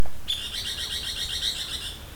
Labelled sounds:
White-spotted Woodpecker (Veniliornis spilogaster)
- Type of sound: call
- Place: Siderópolis, Santa Catarina state, Brazil
- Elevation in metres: 180
- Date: 2014-08-09 14:30